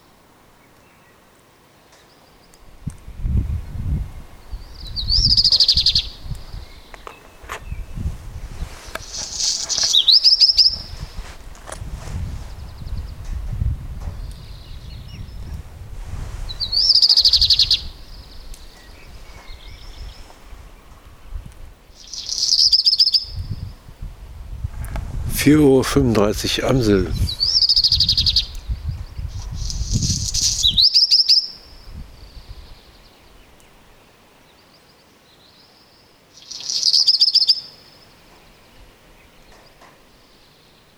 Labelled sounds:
Black Redstart (Phoenicurus ochruros)
- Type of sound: song